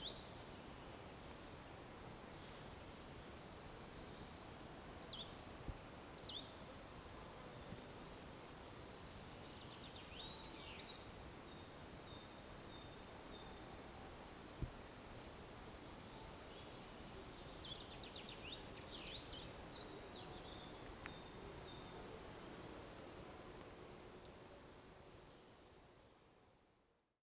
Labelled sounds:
Common Chiffchaff (Phylloscopus collybita)